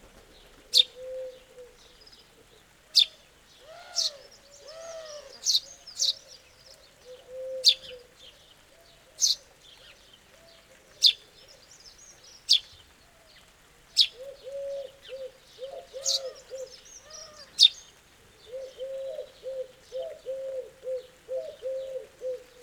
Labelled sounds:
Eurasian Tree Sparrow (Passer montanus)